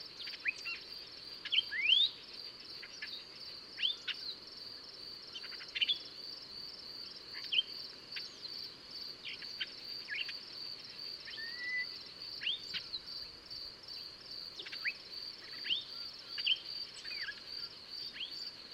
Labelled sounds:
Hooded Oriole (Icterus cucullatus)
- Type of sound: dawn song